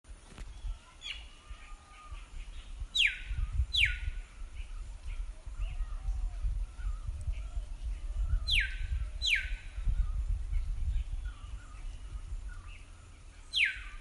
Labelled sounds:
Sri Lanka Hill Myna (Gracula ptilogenys)
- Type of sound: call
- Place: Kalawana, Ratnapura, Sabaragamuwa Province, Sri Lanka
- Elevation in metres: 420
- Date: 2020-02-14 04:30